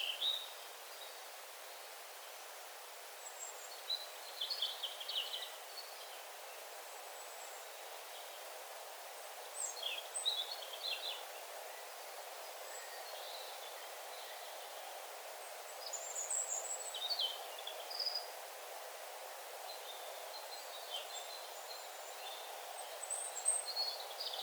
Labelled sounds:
European Robin (Erithacus rubecula)
- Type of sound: song